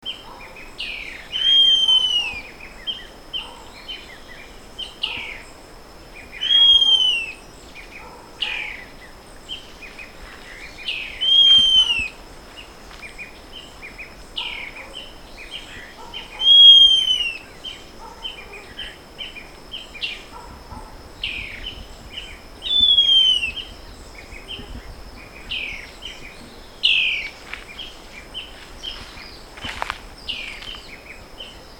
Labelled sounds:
Spot-backed Antshrike (Hypoedaleus guttatus)
- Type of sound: call
- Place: Ubatuba, SP. Fazenda Angelim, Brazil
- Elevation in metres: 30
- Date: 2010-07-05 17:10
- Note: Two birds uttering different calls